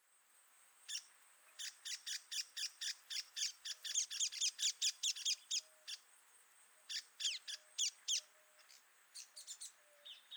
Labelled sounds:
Singing Cisticola (Cisticola cantans)
- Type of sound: call, song
- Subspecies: swanzii
- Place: Kantène, Ziguinchor, Casamance, Senegal
- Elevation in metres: 20
- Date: 2019-01-18 18:00
- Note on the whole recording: Excited calls and song by a small (family?) group, 3-4 birds